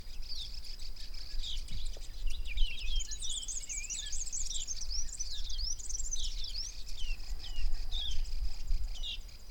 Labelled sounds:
Southern Double-collared Sunbird (Cinnyris chalybeus)
- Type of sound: song
- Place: Mount Sheba Rainforest, Mpumalanga, South Africa
- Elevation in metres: 1700
- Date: 2023-11-21 07:30